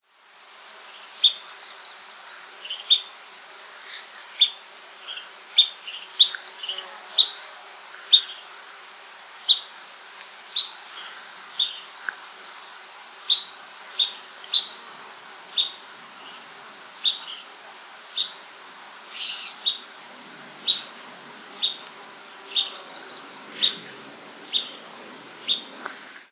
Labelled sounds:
Hammond's Flycatcher (Empidonax hammondii)
- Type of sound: call
- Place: AZFO Expedition camp near Reavis Ranch, Superstition Mountains, Maricopa County, Arizona, United States
- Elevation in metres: 1500
- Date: 2016-05-08 12:14
- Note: eBird checklist